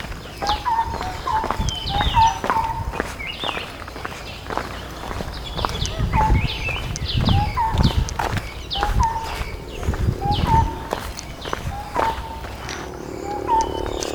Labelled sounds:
Lineated Barbet (Psilopogon lineatus)
- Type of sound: song